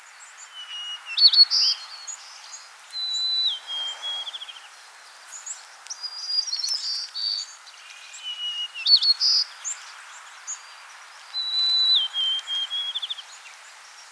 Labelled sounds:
Golden-crowned Sparrow (Zonotrichia atricapilla)
- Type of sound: song
- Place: Boulder, Boulder County, Colorado, United States
- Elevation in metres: 1600
- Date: 2015-10-25 08:51
- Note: Vagrant; this is presumably the same bird that has wintered at this spot the past several winters. Song bouts 1, 3, and 4 in this cut are of a White-crowned Sparrow; song bouts 2 and 5 are of the Golden-crowned Sparrow